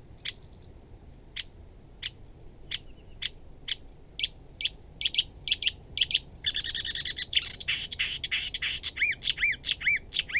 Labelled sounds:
Marsh Warbler (Acrocephalus palustris)
- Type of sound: song